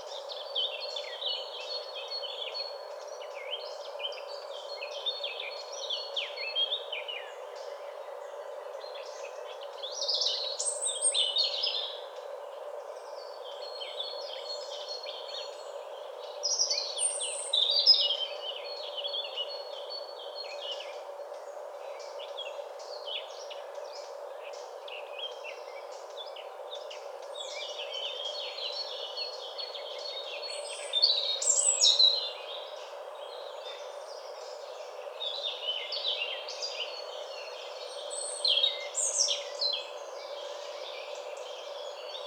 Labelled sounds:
European Robin (Erithacus rubecula)
- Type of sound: song